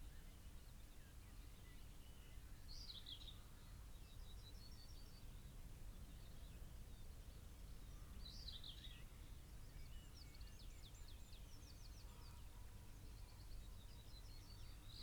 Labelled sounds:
Common Whitethroat (Curruca communis)
- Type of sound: song